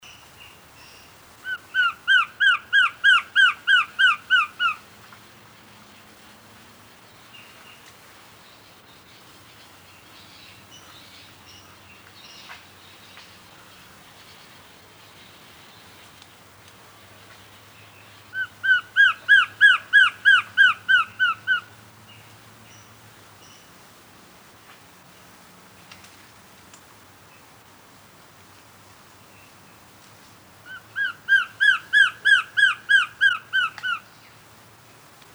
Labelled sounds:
White-bearded Antshrike (Biatas nigropectus)
- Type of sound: song
- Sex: male
- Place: Itatiaia National Park. Três Picos trail, Brazil
- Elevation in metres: 1175
- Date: 1998-06-27 09:45
- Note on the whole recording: in bamboo in humid forest, about 7m above ground - moved around slowly, calling back to us - wagged tail as it called